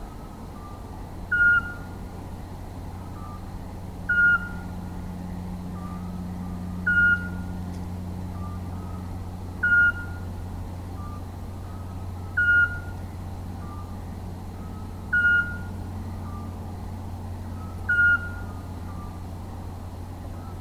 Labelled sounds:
Eurasian Scops Owl (Otus scops)
- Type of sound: song